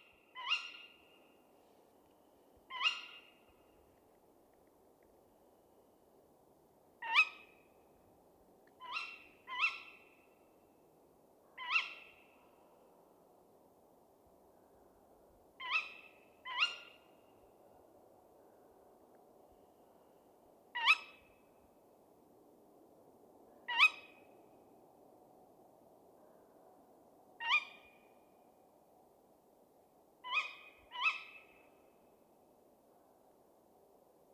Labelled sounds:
Tawny Owl (Strix aluco)
- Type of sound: call